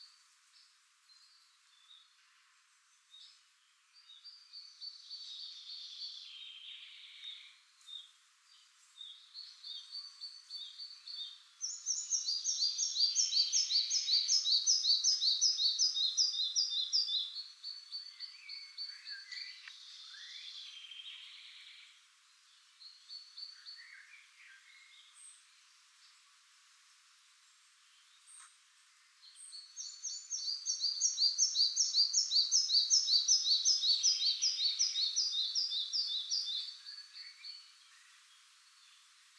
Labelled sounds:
Red-breasted Flycatcher (Ficedula parva)
- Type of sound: song